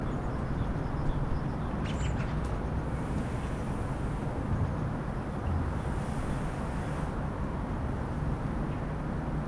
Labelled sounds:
Black-throated Thrush (Turdus atrogularis)
- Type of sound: call
- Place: Hoograven-Noord, Utrecht, Utrecht, Netherlands
- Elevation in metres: 0
- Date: 2012-01-27 18:19
- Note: A 'wee-wee-wee' call. In Robinia tree prior to departure to roosting site